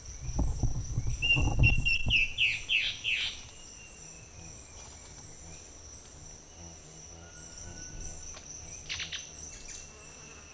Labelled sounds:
Guianan Warbling Antbird (Hypocnemis cantator)